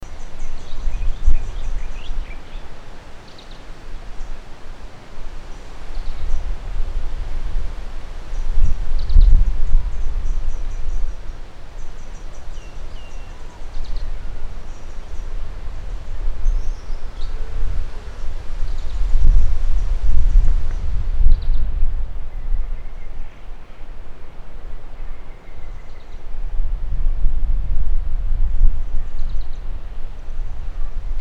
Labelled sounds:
Chabert Vanga (Leptopterus chabert)
- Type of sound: call
- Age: adult
- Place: Antsiranana Urban, Antsiranana Province, Madagascar
- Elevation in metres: 3
- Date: 2020-08-19 07:00
- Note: Littoral scrub, mostly non-native species